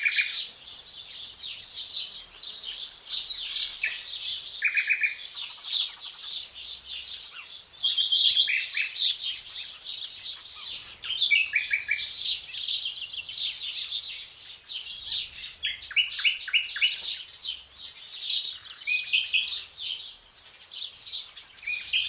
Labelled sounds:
House Sparrow (Passer domesticus)